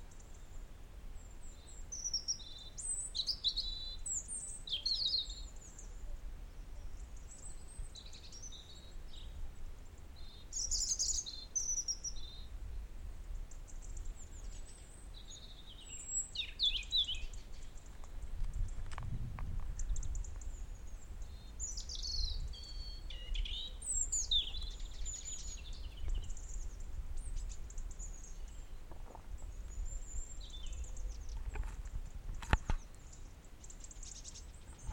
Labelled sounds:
European Robin (Erithacus rubecula)
- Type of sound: song